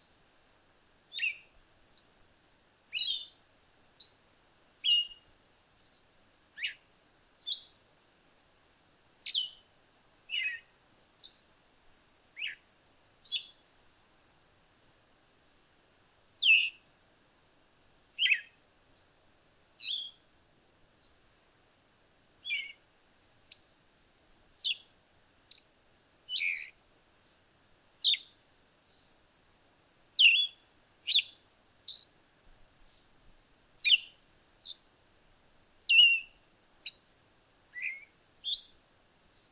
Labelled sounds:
Scaly Thrush (Zoothera dauma)
- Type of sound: song